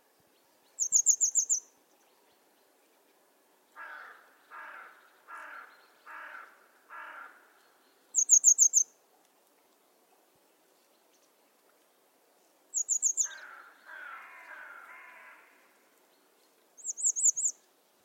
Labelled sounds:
Grey Wagtail (Motacilla cinerea)
- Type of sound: song